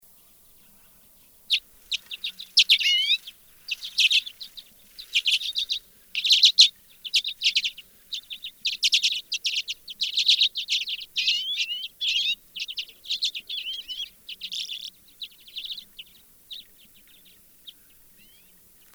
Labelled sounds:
Common Redpoll (Acanthis flammea)
- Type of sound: call
- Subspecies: flammea
- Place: Mary Ann Creek Road, Okanogan Co., Washington, United States
- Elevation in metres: 550
- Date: 2011-12-22 09:00
- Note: natural vocalization from a fly-by flock of 10 or so birds that flew in to a calling Northern Shrike (XC91969) and swirled around it for a few seconds before flying on